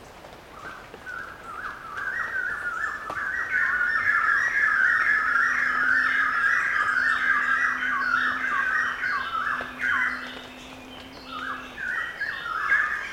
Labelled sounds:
Chestnut Wood Quail (Odontophorus hyperythrus)
- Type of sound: song